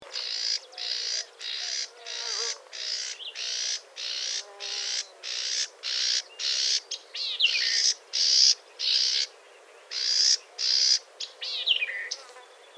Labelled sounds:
Black-capped Vireo (Vireo atricapilla)
- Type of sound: call
- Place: near Rocksprings, Edwards Co., Texas, United States
- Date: 2009-05-29 15:30